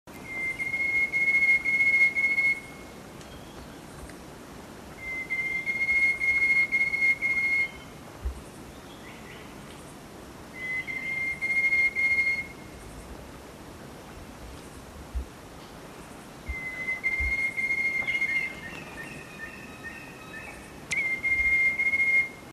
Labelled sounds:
Slaty Robin (Peneothello cyanus)
- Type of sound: song
- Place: Ibela Valley, above Daela, Snow Mountains, West Papua, Indonesia
- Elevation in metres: 2700
- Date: 2002-06-04